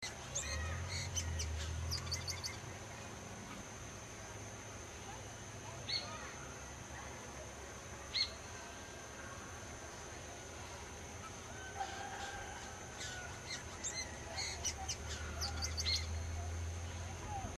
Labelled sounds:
White-throated Hummingbird (Leucochloris albicollis)
- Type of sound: song
- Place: Minas, Uruguay
- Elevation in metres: 00
- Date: 2008-03-30 15:50